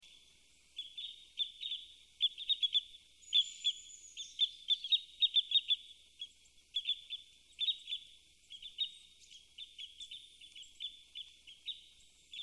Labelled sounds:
Parrot Crossbill (Loxia pytyopsittacus)
- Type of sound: call
- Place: Tivedens National Park, Västergötland, Sweden
- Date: 2007-10-20